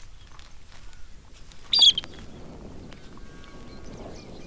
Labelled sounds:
Rufous-chested Plover (Charadrius modestus)
- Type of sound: call
- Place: Mostardas area, Rio Grande do Sul, Brazil
- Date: 2005-08-03 08:00
- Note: ID certainty 100%. Call when flushed. (Archiv. tape 379 side B track 20 seq. A)